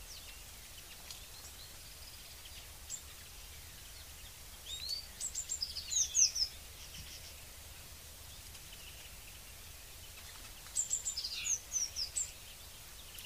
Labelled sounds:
Common Linnet (Linaria cannabina)